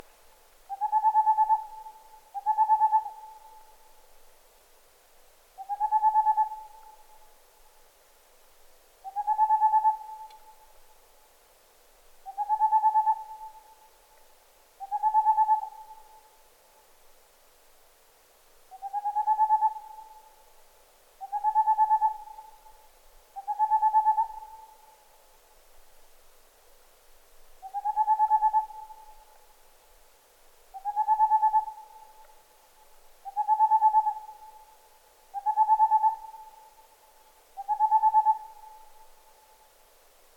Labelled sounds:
Boreal Owl (Aegolius funereus)
- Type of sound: song
- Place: Stolowe Mts. NP, Gmina Szczytna (near Szczytna), Powiat kłodzki, Województwo dolnośląskie, Poland
- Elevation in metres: 700
- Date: 2019-05-10 22:15